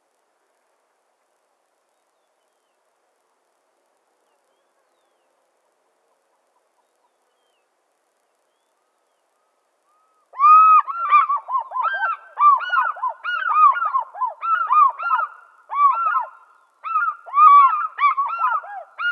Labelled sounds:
African Fish Eagle (Haliaeetus vocifer)
- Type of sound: duet